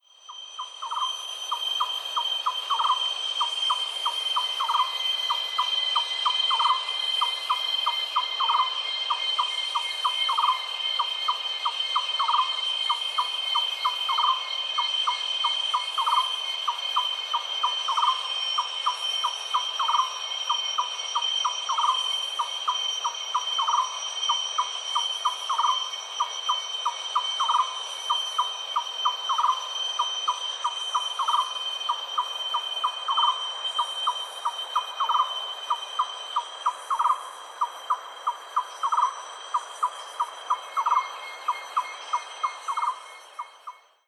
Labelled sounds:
Yellow-crowned Barbet (Psilopogon henricii)
- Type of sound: song
- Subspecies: henricii
- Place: Taman Negara National Park, Malaysia
- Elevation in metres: 110
- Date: 1988-03-01 14:00